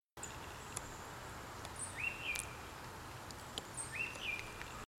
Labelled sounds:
Tufted Titmouse (Baeolophus bicolor)
- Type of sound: song
- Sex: male
- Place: Massachusetts (near Concord), Middlesex County, Massachusetts, United States
- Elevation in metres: 50
- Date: 2017-02-25 09:00